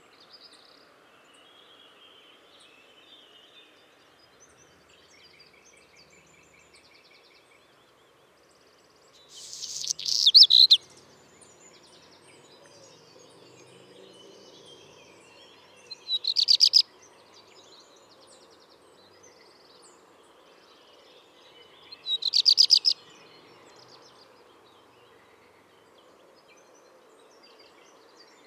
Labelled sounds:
Black Redstart (Phoenicurus ochruros)
- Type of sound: song